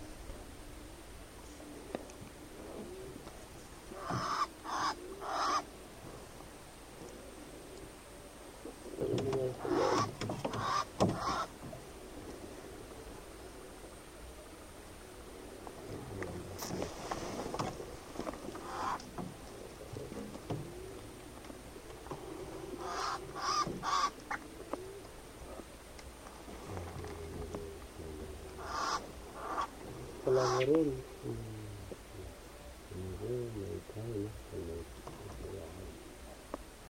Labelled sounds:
Sakalava Rail (Zapornia olivieri)
- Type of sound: alarm call